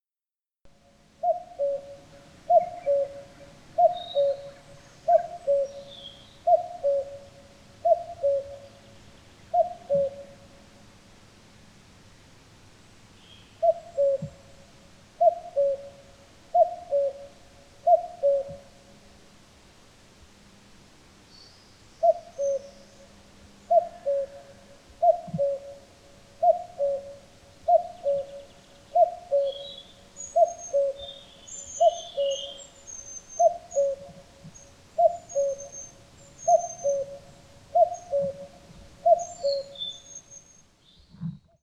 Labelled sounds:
Common Cuckoo (Cuculus canorus)
- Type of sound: song
- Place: East Northamptonshire District, Northamptonshire, England, United Kingdom
- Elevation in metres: 90
- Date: 2018-05-18 10:00
- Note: Cuckoo singing within broadleaved woodland Recording enhanced with high pass filter, amplified and with noise-reduction. Recording made on Sennheiser MKE600 and Roland R-09HR